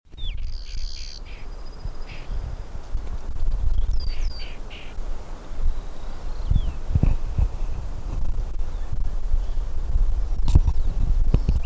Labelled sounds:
Grass Wren (Cistothorus platensis)
- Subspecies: platensis